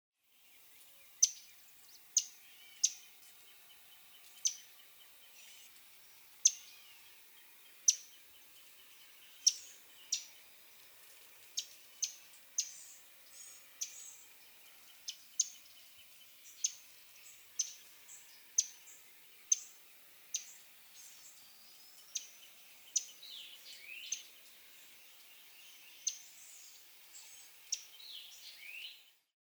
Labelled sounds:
Palm Warbler (Setophaga palmarum)
- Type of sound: call
- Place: Oak Hammock Trail, Merritt Island NWR, Brevard County, Florida, United States
- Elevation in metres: 0
- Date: 2014-03-31 09:09